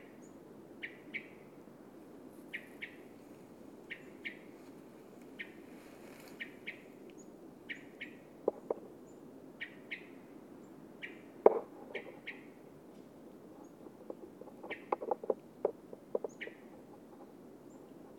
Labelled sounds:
Hermit Thrush (Catharus guttatus)
- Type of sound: call